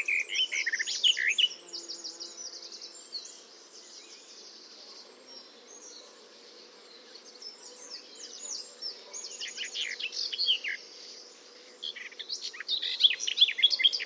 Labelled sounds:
Garden Warbler (Sylvia borin)
- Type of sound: song